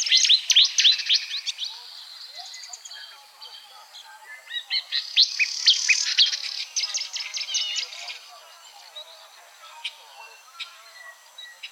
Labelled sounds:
Red-faced Cisticola (Cisticola erythrops)
- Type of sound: song